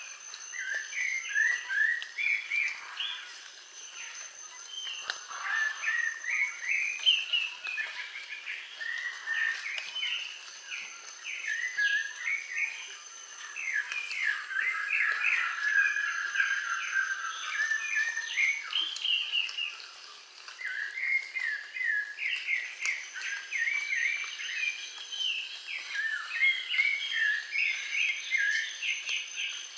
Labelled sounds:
Pale-breasted Thrush (Turdus leucomelas)
- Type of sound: dawn song